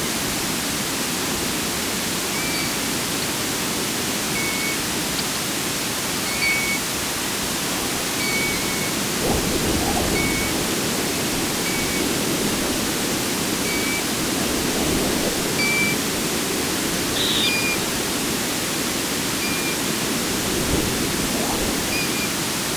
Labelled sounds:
Dunlin (Calidris alpina)
- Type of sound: flight call